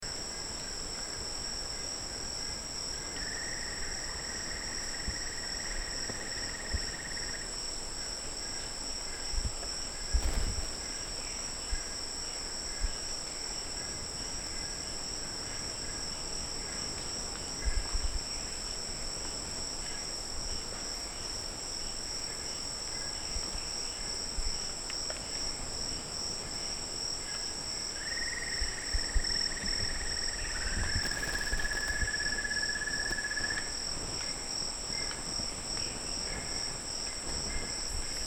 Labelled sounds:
White-necked Puffbird (Notharchus hyperrhynchus)
- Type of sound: song
- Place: Trairão, Para, Brazil
- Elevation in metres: 110
- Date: 2013-09-18 07:30